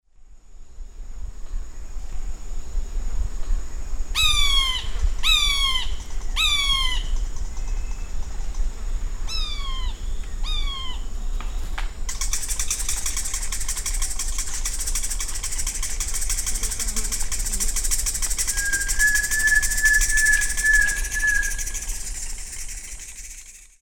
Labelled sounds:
Rufous-winged Woodpecker (Piculus simplex)
- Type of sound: call
- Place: Osa Biodiversity Center, Piro, Osa, Costa Rica
- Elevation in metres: 30
- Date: 2010-04-19 07:36
- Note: Nestling calls in cavity while being feed by adult